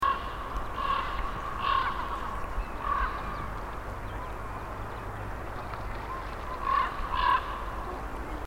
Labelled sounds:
Northern Raven (Corvus corax)
- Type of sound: call
- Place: Rocky Point Bird Observatory, Metchosin, Vancouver Island, BC, Canada
- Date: 2012-08-13 06:25